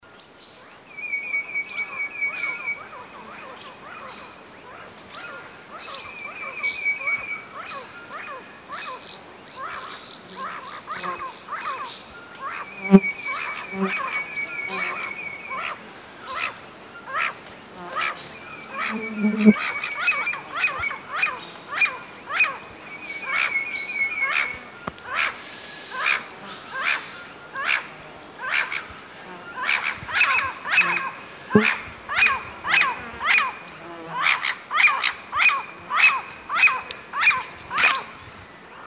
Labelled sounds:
Yellow-crowned Amazon (Amazona ochrocephala)
- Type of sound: flight call
- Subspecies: ochrocephala
- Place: Estrada Perdida, Parque Nacional do Viruá, Caracaraí, Roraima, Brazil
- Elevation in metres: 50
- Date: 2012-11-07 18:00